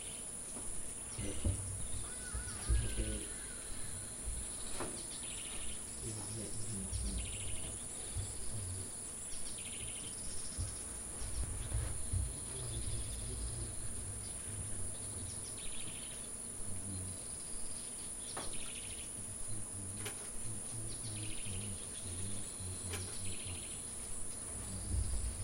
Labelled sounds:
Chattering Cisticola (Cisticola anonymus)
- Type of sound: song